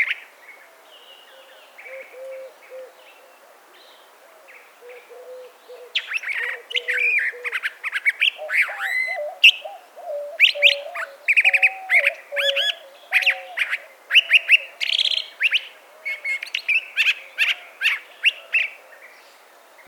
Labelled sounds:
Curve-billed Thrasher (Toxostoma curvirostre)
- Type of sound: song